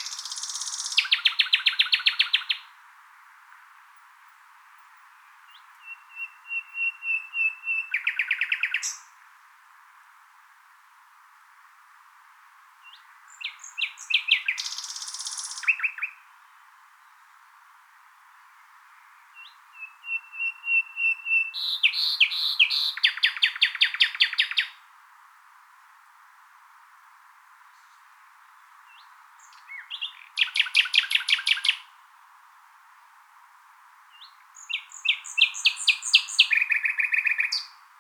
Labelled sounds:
Common Nightingale (Luscinia megarhynchos)
- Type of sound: song